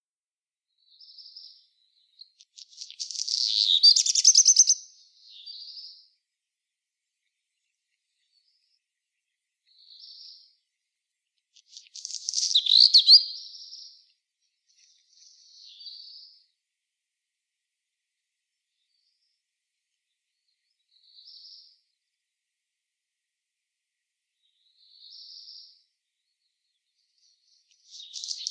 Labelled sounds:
Black Redstart (Phoenicurus ochruros)
- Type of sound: song
- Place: Albé, Bas-Rhin, Alsace, France
- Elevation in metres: 300
- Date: 2016-05-07 04:21